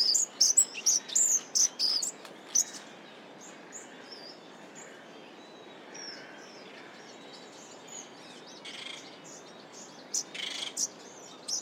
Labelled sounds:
Seychelles Sunbird (Cinnyris dussumieri)
- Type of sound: subsong